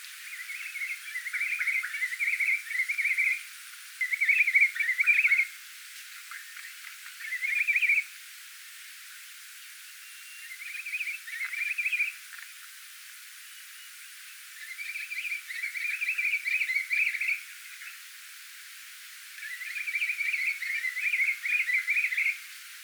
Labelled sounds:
East Coast Akalat (Sheppardia gunningi)
- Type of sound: song
- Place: Arabuko-Sokoke Forest, Kenya
- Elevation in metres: 60
- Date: 2022-04-21 17:30
- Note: song given by a bird on the ground approaching after playback, but did not manage to actually see the bird